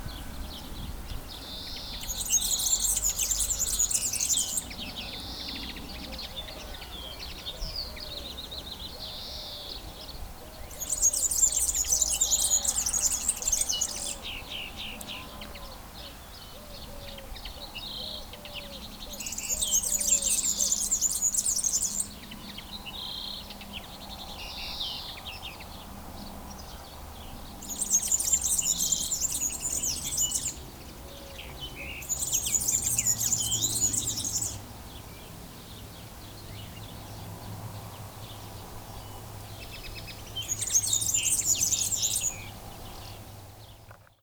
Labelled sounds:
European Serin (Serinus serinus)
- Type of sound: song
- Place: Pavlov, Břeclav District, South Moravian Region, Czech Republic
- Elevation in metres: 500
- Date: 2015-05-18 08:30